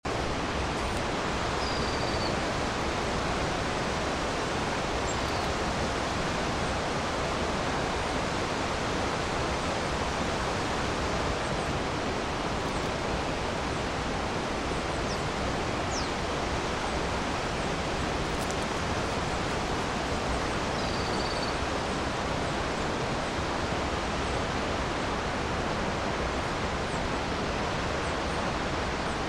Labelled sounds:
Lemon-browed Flycatcher (Conopias cinchoneti)
- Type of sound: song
- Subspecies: cinchoneti
- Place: Satipo, Junín, Peru
- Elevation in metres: 800
- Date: 2016-08-03 09:30